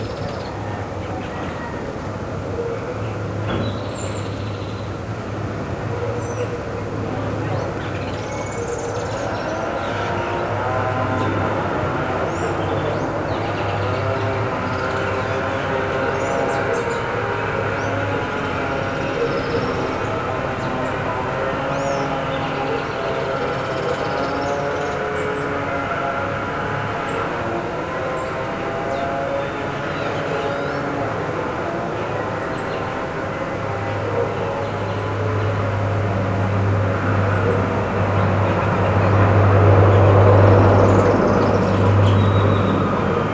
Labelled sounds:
Yellow-winged Tanager (Thraupis abbas)
- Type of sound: song
- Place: Xalapa Enríquez, Xalapa, Veracruz, Mexico
- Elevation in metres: 1400
- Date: 2015-10-24 09:00